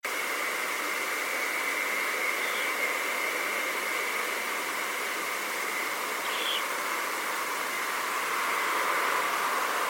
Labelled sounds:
Dunlin (Calidris alpina)
- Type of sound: nocturnal flight call
- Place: Great Britain (near Stirling), Stirling, Scotland, United Kingdom
- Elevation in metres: 10
- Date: 2020-10-10 22:00
- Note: possible dunlin or tern type call. any thoughts greatly appreciated. nocturnal flight call over suburban garden. high pass filter 1khz